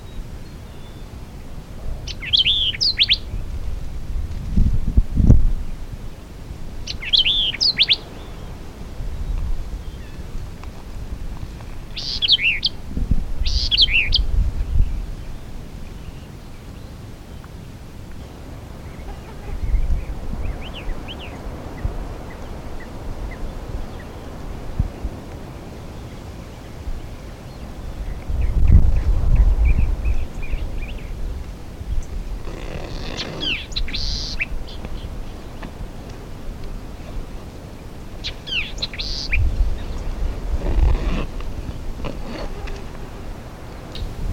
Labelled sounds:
White-eyed Vireo (Vireo griseus)
- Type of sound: song